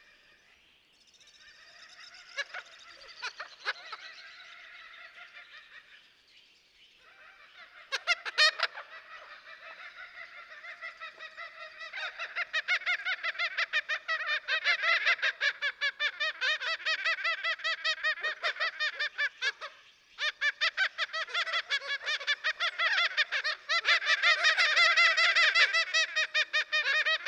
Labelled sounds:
Maroon-fronted Parrot (Rhynchopsitta terrisi)
- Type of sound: call